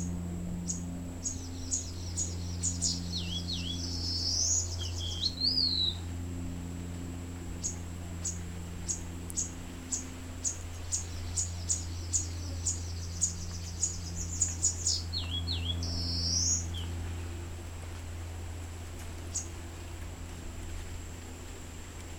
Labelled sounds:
Vitelline Warbler (Setophaga vitellina)
- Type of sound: song